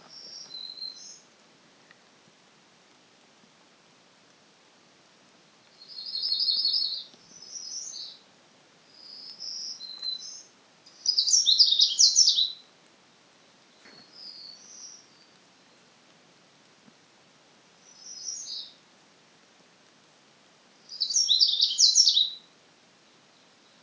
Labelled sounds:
Canada Warbler (Cardellina canadensis)
- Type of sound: song
- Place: Camel's Hump, Chittenden County, Vermont, United States
- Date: 2015-05-25 08:00
- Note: Used normalize and noise reduction filters in audacity and cut out a fraction of a second of distortion from the middle, between the two phrases of Canada Warbler song